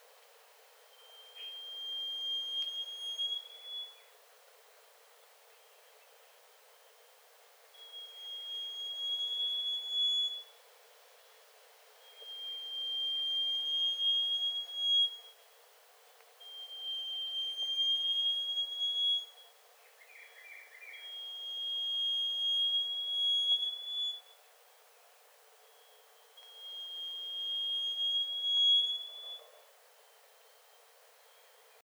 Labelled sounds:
Black-and-gold Cotinga (Lipaugus ater)
- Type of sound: song